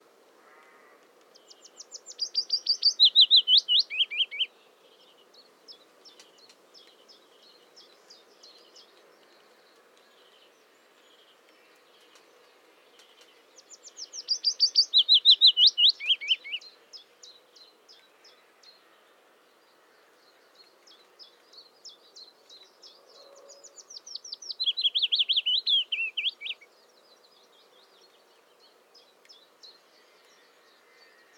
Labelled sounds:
Willow Warbler (Phylloscopus trochilus)
- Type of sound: song
- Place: Ireland (near Upper Rathduff), Cork, County Cork, Ireland
- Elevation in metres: 160
- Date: 2021-04-14 13:30